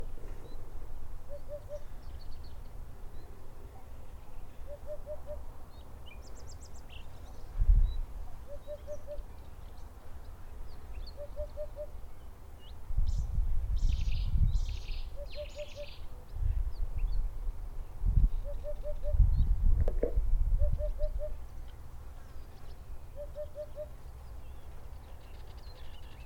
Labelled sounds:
Eurasian Hoopoe (Upupa epops)
- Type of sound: song
- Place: Latina, Province of Latina, Lazio, Italy
- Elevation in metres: 0
- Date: 2023-04-28 08:30